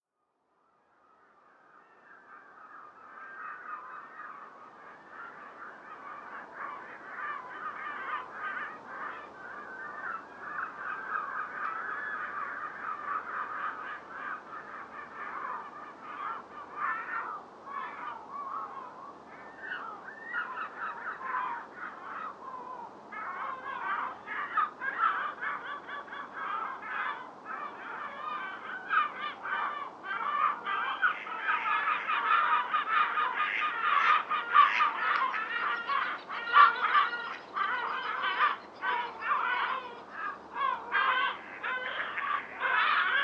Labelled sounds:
Lesser Black-backed Gull (Larus fuscus)
- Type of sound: flight call
- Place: Arnhem, Arnhem, Gelderland, Netherlands
- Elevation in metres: 10
- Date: 2018-03-26 00:41
- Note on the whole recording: about 60 birds fly every night over my house.. sometimes at daylight... Most of them are LBBG, some Herring gulls and probably 1-2 Caspian Gulls